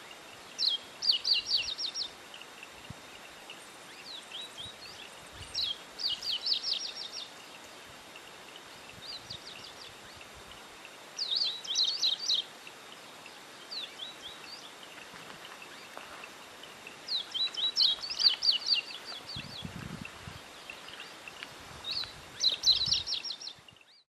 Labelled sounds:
Yellow-breasted Brushfinch (Atlapetes latinuchus)
- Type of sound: song